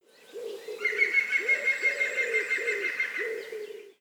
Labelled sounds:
European Green Woodpecker (Picus viridis)
- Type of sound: song
- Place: Causses du Quercy Natural Regional Park (near Caniac-du-Causse), Lot, Occitanie, France
- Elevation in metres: 340
- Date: 2021-04-18 07:55